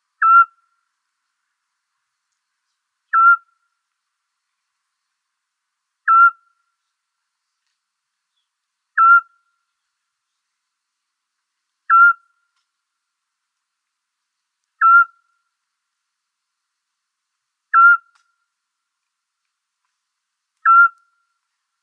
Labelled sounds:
Eurasian Scops Owl (Otus scops)
- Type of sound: song